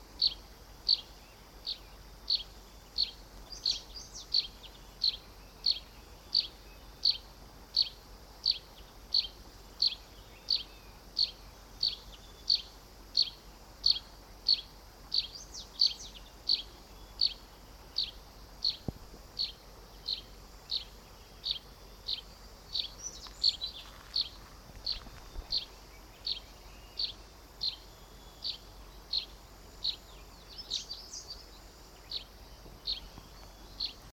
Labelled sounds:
Black-throated Prinia (Prinia atrogularis)
- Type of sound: call